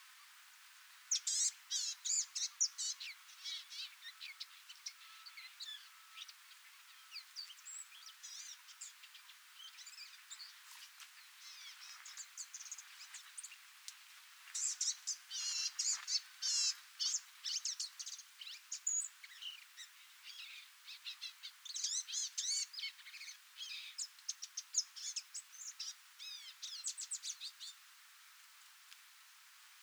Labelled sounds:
Blue-grey Gnatcatcher (Polioptila caerulea)